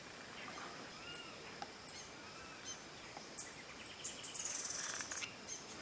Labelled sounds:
Hooded Tanager (Nemosia pileata)
- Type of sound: call, song
- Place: Parque Estadual da Serra Dourada, Mossâmedes, Goiás, Brazil
- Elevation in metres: 950
- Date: 2023-12-23 7:52